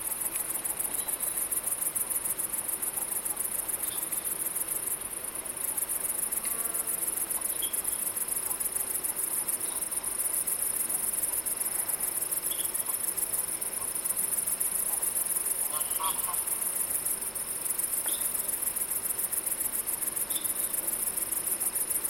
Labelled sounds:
Water Rail (Rallus aquaticus)
- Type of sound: alarm call, call
- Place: Häcklebergsviken, Trögden, Uppsala län, Sweden
- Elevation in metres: 0
- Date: 2018-07-19 23:00
- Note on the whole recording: What is the phaesant-like call that is heard throughout the recording? Heard from a reed, so not likely pheasant